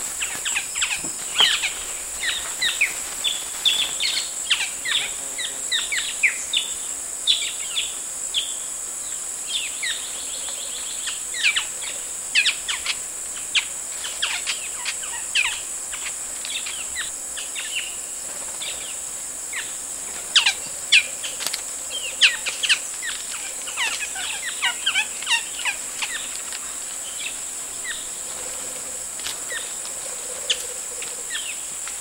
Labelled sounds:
Metallic Starling (Aplonis metallica)
- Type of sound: call
- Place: Weda, Central Halmahera, North Maluku, Indonesia
- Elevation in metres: 200
- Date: 2013-09-16 12:30
- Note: Several birds moving through a palm grove